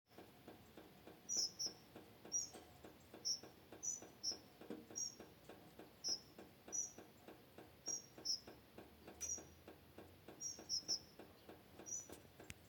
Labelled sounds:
Dunnock (Prunella modularis)
- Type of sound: call, duet
- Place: San Giovanni in Fiore, Provincia di Cosenza, Calabria, Italy
- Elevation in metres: 1000
- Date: 2023-02-13 10:45